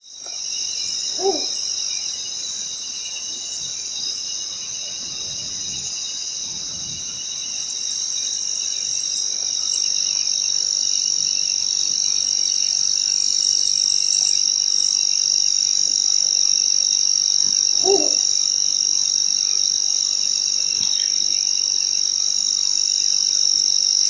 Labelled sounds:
Black-banded Owl (Strix huhula)
- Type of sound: call
- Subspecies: albomarginata
- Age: adult
- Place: Ruta Nacional 101, A. S. Domingo chico, departamento Iguazú, Misiones, Argentina
- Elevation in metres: 260
- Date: 2019-03-03 20:40
- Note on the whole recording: Uno de los individuos de una pareja que vocalizaba en el sitio, en estrato alto, a 20 m del suelo, en un Cedro Misionero (Cedrela fissilis) con abundante Guembé (Philodendron bipinnatifidum), epífitas y lianas, en borde de selva con vegetación cerrada con presencia de Palo Rosa (Aspidosperma polyneuron)